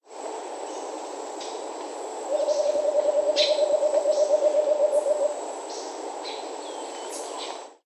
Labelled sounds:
Red-headed Barbet (Eubucco bourcierii)
- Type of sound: song
- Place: Rio Palenque, Los Ríos, Ecuador
- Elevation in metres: 150
- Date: 1993-12-20
- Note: ID certainty 100%. (Archiv. tape 23 side A track 5 seq. B)